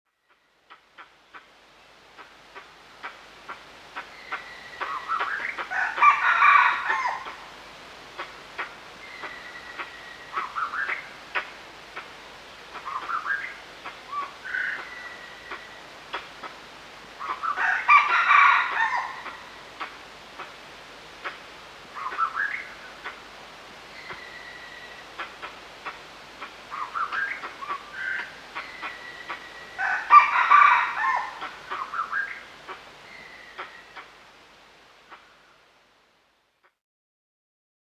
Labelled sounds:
Red Junglefowl (Gallus gallus)
- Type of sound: song
- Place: Khao Yai National Park, Nakhon Ratchasima, Thailand
- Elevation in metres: 500